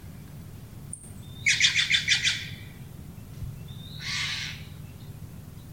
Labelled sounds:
Steller's Jay (Cyanocitta stelleri)
- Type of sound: call
- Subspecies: stelleri
- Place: Vashon, King County, Washington, United States
- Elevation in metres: 70
- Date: 2018-07-25 07:30